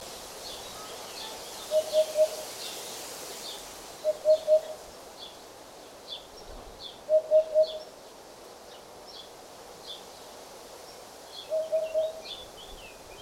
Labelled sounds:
Eurasian Hoopoe (Upupa epops)
- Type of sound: song
- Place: Poitiers, Vienne, Nouvelle-Aquitaine, France
- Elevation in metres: 110
- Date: 2019-04-21 12:00